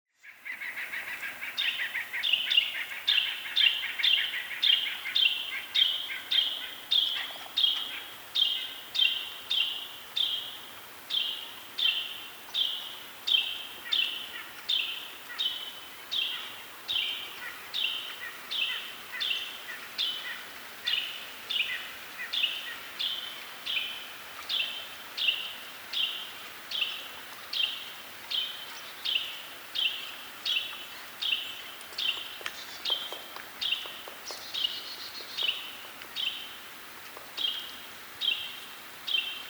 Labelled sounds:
Carolina Wren (Thryothorus ludovicianus)
- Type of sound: call
- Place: Mammoth Cave National Park, Kentucky, United States
- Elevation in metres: 280
- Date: 2014-11-07 10:13
- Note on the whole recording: not seen in dense forest